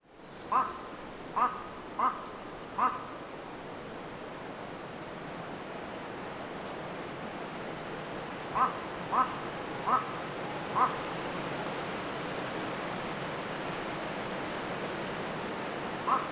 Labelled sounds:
Northern Raven (Corvus corax)
- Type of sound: call
- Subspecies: tingitanus
- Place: Ain Soltane, Ghardimaou, Jendouba, Tunisia
- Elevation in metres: 900
- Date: 2016-02-23 18:10